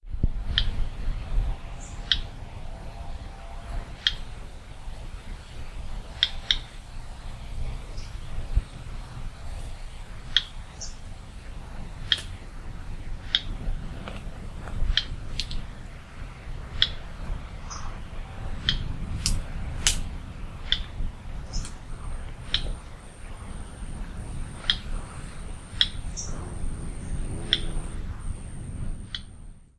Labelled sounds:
Siberian Blue Robin (Larvivora cyane)
- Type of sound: call
- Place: Bintan Utara, Kapulauan Riau, Riau, Indonesia
- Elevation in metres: 15
- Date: 2012-12-22 09:30